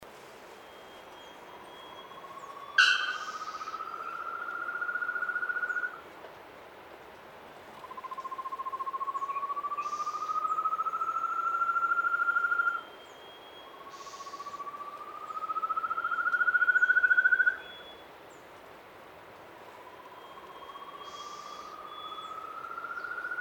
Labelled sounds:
Rufous-tailed Antthrush (Chamaeza ruficauda)
- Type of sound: song
- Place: Serra dos Orgaos National Park. Teresopolis, Brazil
- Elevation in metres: 1400
- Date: 2008-11-12 12:04
- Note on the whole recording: montane forest - two birds